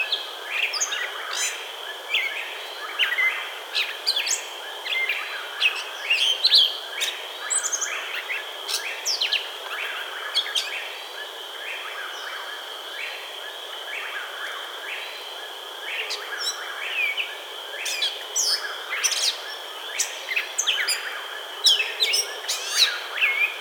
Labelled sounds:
Chuck-will's-widow (Antrostomus carolinensis)
- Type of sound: song